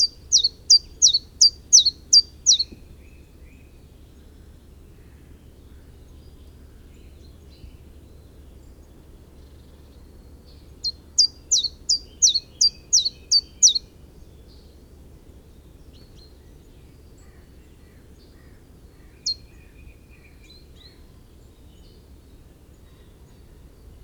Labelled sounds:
Common Chiffchaff (Phylloscopus collybita)
- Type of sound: song
- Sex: male
- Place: Ryedale District (near West Heslerton), North Yorkshire, England, United Kingdom
- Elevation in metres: 160
- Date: 2012-04-09 08:10